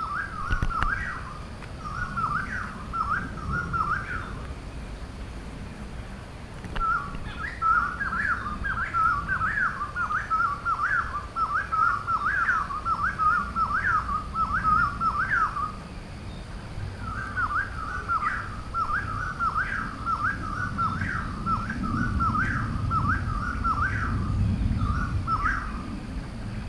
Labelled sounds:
Spotted Wood Quail (Odontophorus guttatus)
- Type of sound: song